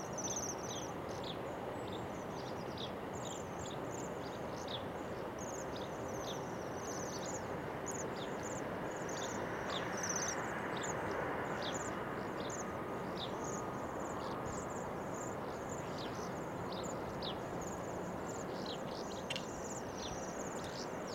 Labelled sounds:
Bohemian Waxwing (Bombycilla garrulus)
- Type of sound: call